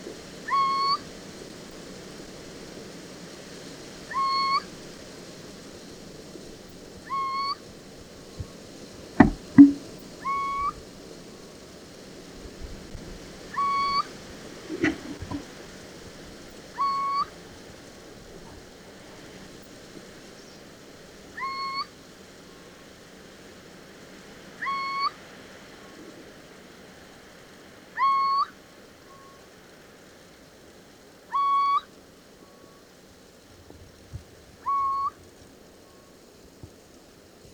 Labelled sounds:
Little Owl (Athene noctua)
- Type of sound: song
- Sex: male
- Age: adult
- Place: Brunet, Alpes-de-Haute-Provence, Provence-Alpes-Côte d'Azur, France
- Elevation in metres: 650
- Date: 2021-03-22 21:20
- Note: Mâle chanteur